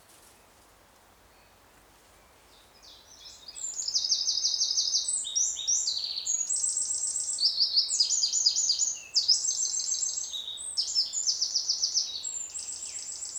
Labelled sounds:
Eurasian Wren (Troglodytes troglodytes)
- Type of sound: song